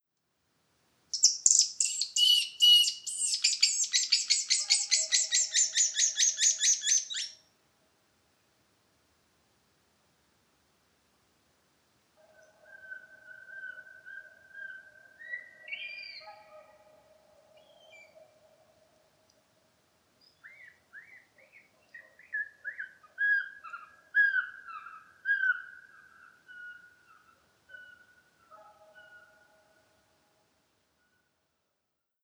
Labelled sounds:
Eurasian Pygmy Owl (Glaucidium passerinum)
- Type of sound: song, various call types
- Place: Bullmark, Umeå Municipality, Västerbotten County, Sweden
- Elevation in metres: 70
- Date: 2022-10-19 05:00